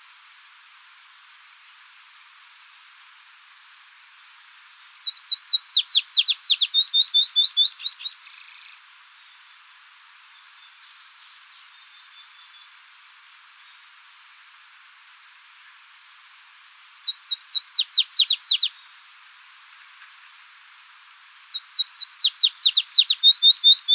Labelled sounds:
Morelet's Seedeater (Sporophila morelleti)
- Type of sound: song